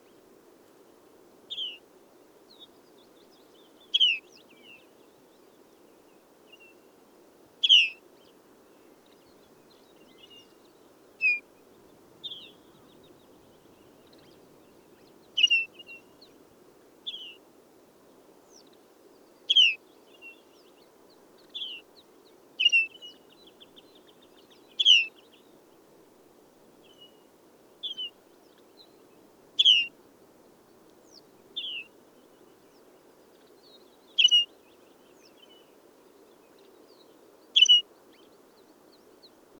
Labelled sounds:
Lapland Longspur (Calcarius lapponicus)
- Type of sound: Call